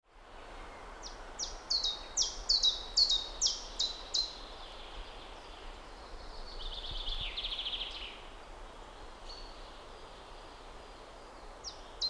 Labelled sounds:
Common Chiffchaff (Phylloscopus collybita)
- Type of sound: song
- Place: Gmina Jednorożec (near Karolewo), makowski, mazowieckie, Poland
- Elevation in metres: 140
- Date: 2017-04-07 09:30
- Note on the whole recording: The same bird XC363411 & XC363413